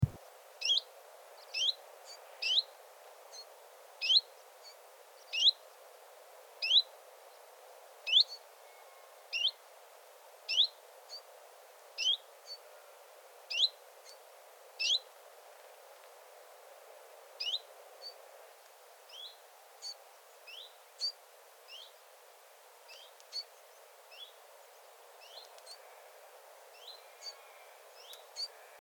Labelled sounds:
Common Chiffchaff (Phylloscopus collybita)
- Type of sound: call
- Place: Shetland, United Kingdom
- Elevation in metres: 30
- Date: 2010-08-16